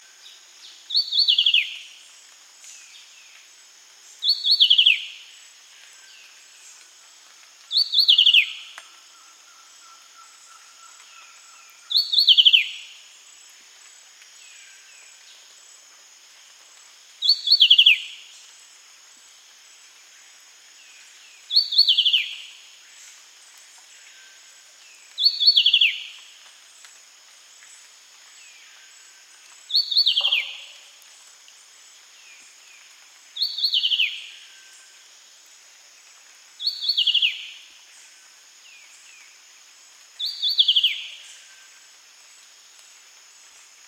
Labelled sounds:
White-breasted Wood Wren (Henicorhina leucosticta)
- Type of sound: song
- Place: 'piste Armontabo', piste de Saut Maripa, Saint-Georges, French Guiana
- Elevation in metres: 90
- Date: 2019-01-25 08:00